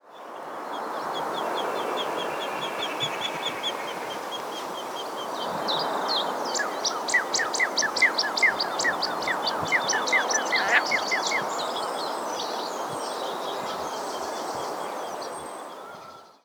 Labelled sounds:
Common Shelduck (Tadorna tadorna)
- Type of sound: flight call
- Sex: female, male
- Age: adult
- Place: King's Lynn and West Norfolk District (near Bawsey), Norfolk, England, United Kingdom
- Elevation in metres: 10
- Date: 2023-03-27 09:00